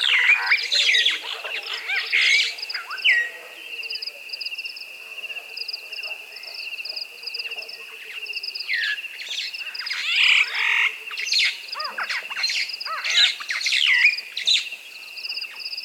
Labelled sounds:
Rüppell's Starling (Lamprotornis purpuroptera)
- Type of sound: song